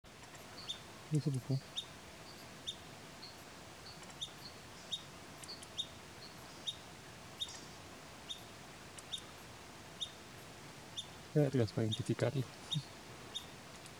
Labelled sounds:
Hammond's Flycatcher (Empidonax hammondii)
- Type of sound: call
- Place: Saltillo, Coahuila de Zaragoza, Mexico
- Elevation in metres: 2200
- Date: 2017-02-05 15:00
- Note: Sound extracted from a video. This is an Empidonax call but not shure wich species may be